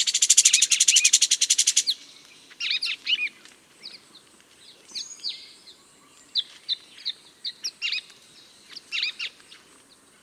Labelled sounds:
Black-headed Parrotbill (Psittiparus margaritae)
- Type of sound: call